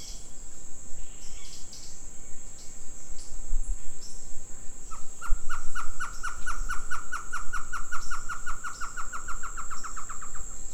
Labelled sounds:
Great Antshrike (Taraba major)
- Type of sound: song